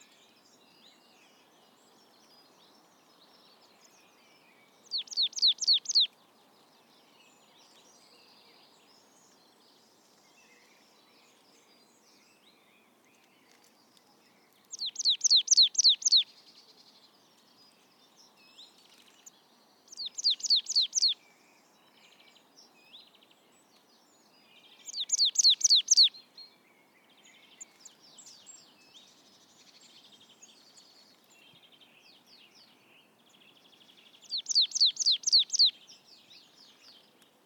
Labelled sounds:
Marsh Tit (Poecile palustris)
- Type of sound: song